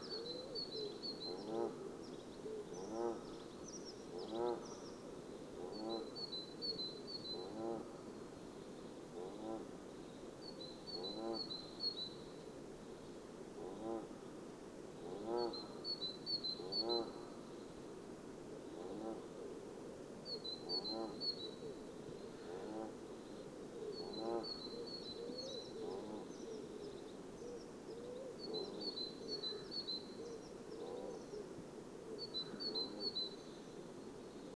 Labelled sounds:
Canada Goose (Branta canadensis)
- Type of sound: call